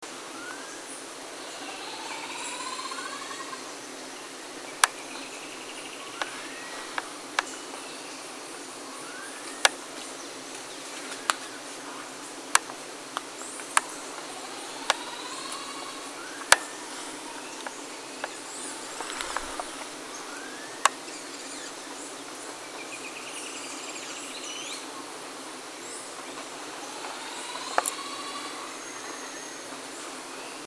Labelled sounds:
Peruvian Recurvebill (Syndactyla ucayalae)
- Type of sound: song
- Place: Purus River, Boca do Acre, State of Amazonas, Brazil
- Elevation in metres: 150
- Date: 2016-05-24 08:00
- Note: FCF01760 - Fonoteca Casa da Floresta